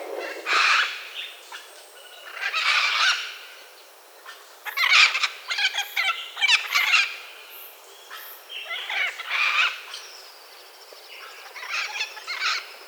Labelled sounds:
Chestnut-fronted Macaw (Ara severus)
- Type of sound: flight call
- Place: Napo: V.Sumaco: 1 km S "Wild Sumaco Lodge", Ecuador
- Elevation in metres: 1500
- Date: 2017-10-19 06:30